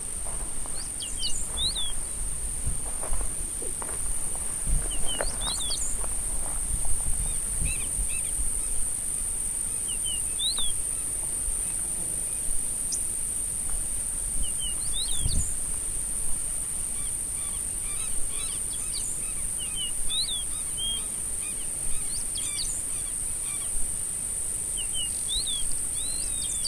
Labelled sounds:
Ibera Seedeater (Sporophila digiacomoi)
- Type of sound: song